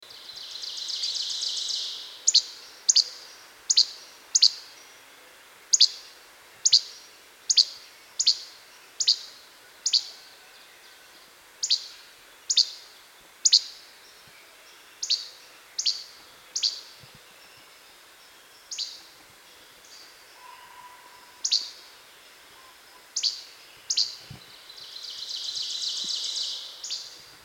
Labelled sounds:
Least Flycatcher (Empidonax minimus)
- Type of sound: song
- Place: Wild River State Park, Chisago County, Minnesota, United States
- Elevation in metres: 260
- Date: 2014-05-10 05:39
- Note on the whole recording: Songs from a bird moving about in the canopy of flooded riverside forest. Recorded with Olympus LS-10S and parabolic reflector